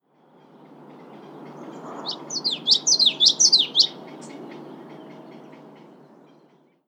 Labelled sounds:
Common Yellowthroat (Geothlypis trichas)
- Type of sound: song
- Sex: male
- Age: adult
- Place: Oceano, San Luis Obispo County, California, United States
- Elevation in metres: 10
- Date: 2021-06-13 6:43